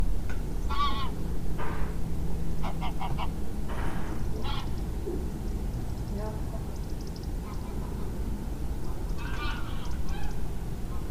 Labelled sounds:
Greylag Goose (Anser anser)
- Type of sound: flight call
- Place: Nieuwvliet, Sluis, Zeeland, Netherlands
- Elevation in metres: 0
- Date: 2021-10-29 08:17